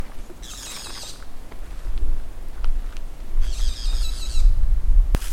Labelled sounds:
Boat-billed Flycatcher (Megarynchus pitangua)
- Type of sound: song
- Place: Aparta hotel el Oasis, Taganga, Santa Marta, Magdalena, Colombia
- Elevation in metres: 70
- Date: 2017-01-07 17:00